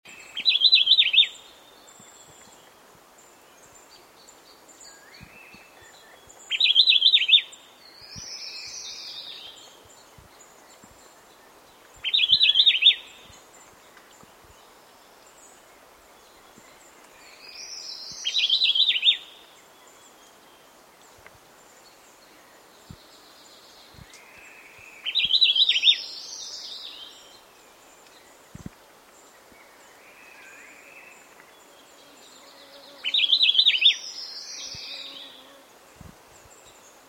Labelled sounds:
Chin Hills Wren-Babbler (Spelaeornis oatesi)
- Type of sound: call, song
- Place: Mount Victoria, Myanmar
- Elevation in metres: 2800
- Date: 2013-11-17 09:30